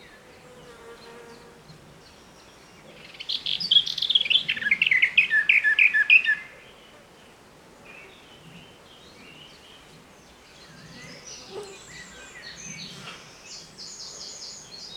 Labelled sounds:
Garden Warbler (Sylvia borin)